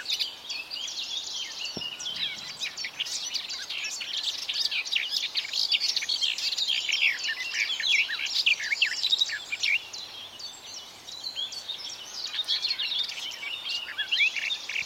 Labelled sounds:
Garden Warbler (Sylvia borin)
- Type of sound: song